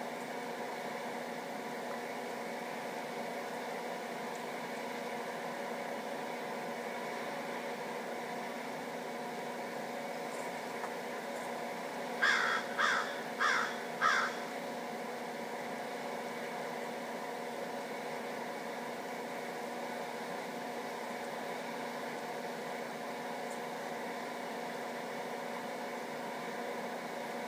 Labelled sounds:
American Crow (Corvus brachyrhynchos)
- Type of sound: call